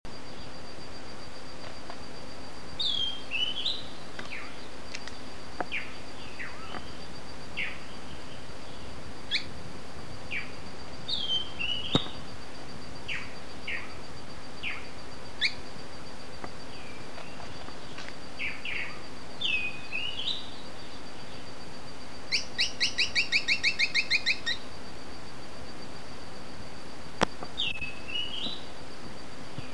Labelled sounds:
Kaempfer's Tody-Tyrant (Hemitriccus kaempferi)
- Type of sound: call, song
- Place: Reserva Volta Velha, Itapoá, SC, Brazil
- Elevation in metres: 12